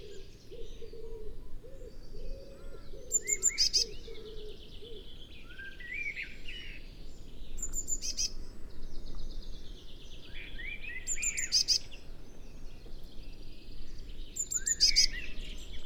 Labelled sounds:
Eurasian Blue Tit (Cyanistes caeruleus)
- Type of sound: call